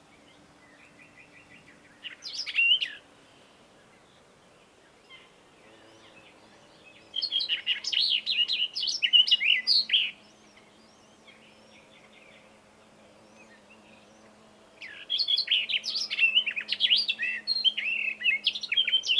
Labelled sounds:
Barred Warbler (Curruca nisoria)
- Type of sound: song